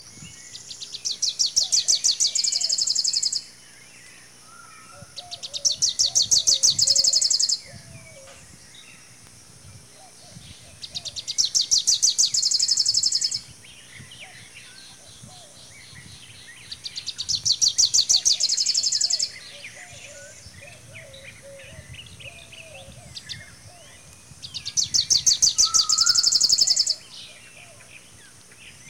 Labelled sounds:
Rufous-capped Warbler (Basileuterus rufifrons)
- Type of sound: song
- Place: El Naranjo area, San Luis Potosí 200 -, Mexico
- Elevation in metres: 1100
- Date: 2000-06-06 15:00